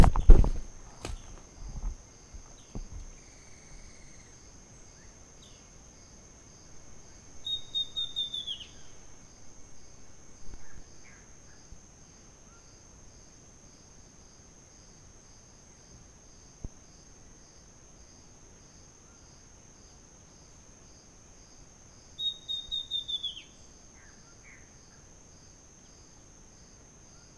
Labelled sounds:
Southern Chestnut-tailed Antbird (Sciaphylax hemimelaena)
- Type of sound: ? song
- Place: Trocha Altura, Peru
- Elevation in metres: 1
- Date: 2009-07-21